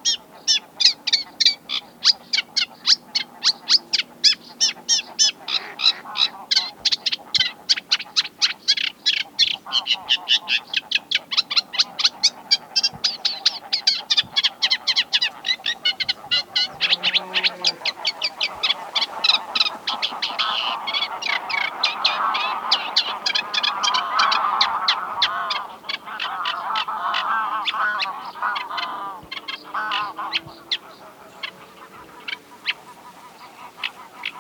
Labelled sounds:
Eurasian Reed Warbler (Acrocephalus scirpaceus)
- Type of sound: song